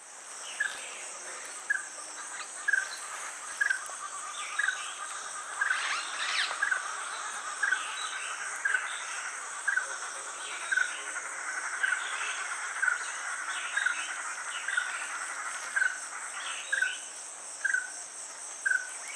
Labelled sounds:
Yellow-fronted Tinkerbird (Pogoniulus chrysoconus)
- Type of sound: song
- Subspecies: chrysoconus
- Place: Wassadou, Tambacounda, Senegal
- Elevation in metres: 10
- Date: 2018-12-22 17:00
- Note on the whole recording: Same bird as XC447500